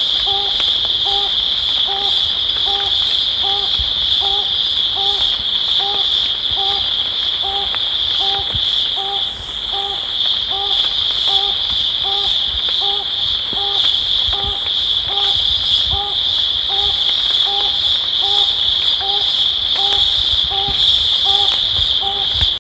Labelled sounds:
Makira Owl (Athene roseoaxillaris)